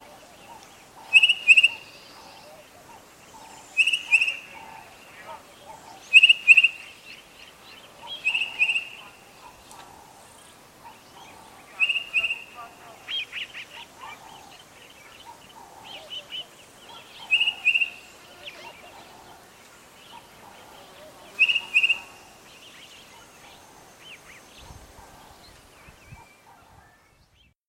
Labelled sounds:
Bokmakierie (Telophorus zeylonus)
- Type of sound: song
- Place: Rietvlei nr 2, Montagu, Western Cape, South Africa
- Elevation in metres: 440
- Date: 2017-09-03 12:49
- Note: tree-tree song phrase